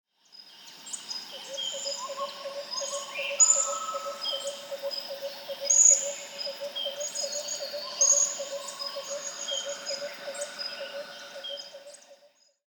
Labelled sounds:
Blue-crowned Hanging Parrot (Loriculus galgulus)
- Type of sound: flight call
- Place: Mountain Lodge, Tawau Hills, Sabah, Borneo, Malaysia
- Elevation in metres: 700
- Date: 2019-09-06 08:00